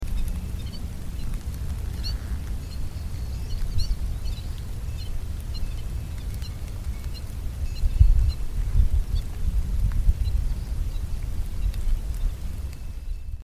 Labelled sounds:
Citril Finch (Carduelis citrinella)
- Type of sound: flight call
- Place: Thoiry Devant, Thoiry, Ain, France
- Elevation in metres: 1500
- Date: 2012-07-05 11:00